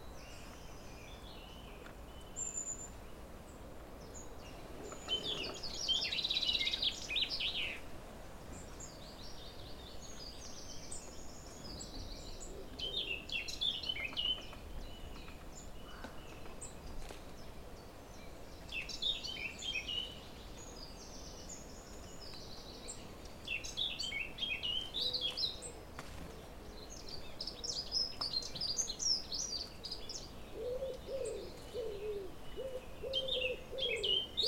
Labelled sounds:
Great Spotted Woodpecker (Dendrocopos major)
- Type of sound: call